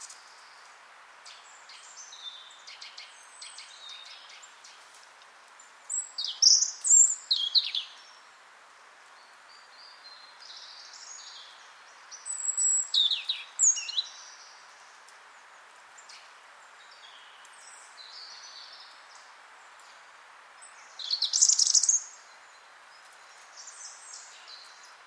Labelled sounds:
European Robin (Erithacus rubecula)